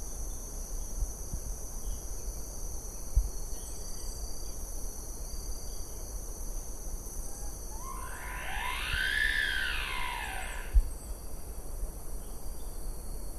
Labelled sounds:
Wattled Guan (Aburria aburri)
- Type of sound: song